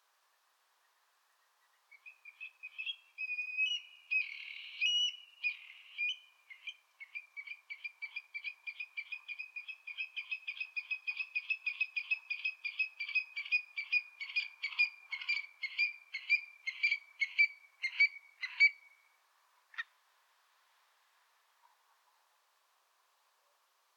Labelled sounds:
Eurasian Stone-curlew (Burhinus oedicnemus)
- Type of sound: flight call, nocturnal flight call, song
- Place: Arrondissement de Caen (near Feuguerolles-Bully), Calvados, Normandie, France
- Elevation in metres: 60
- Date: 2022-05-13 01:36